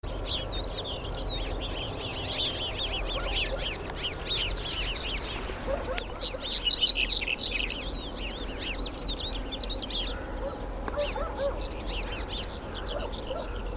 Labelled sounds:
House Sparrow (Passer domesticus)
- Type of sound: call
- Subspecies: bactrianus
- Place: Kazminwody, Saryagash District, South Kazakhstan, Kazakhstan
- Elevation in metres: 360
- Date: 2014-05-13 05:00